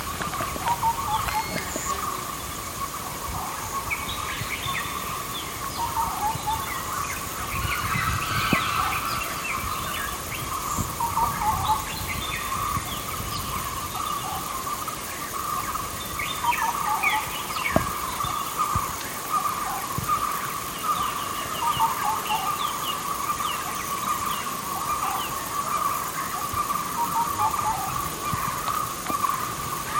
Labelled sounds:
Indian Scimitar Babbler (Pomatorhinus horsfieldii)
- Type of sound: call
- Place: Tamhini, Pune, India
- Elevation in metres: 600
- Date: 2011-04-09 18:53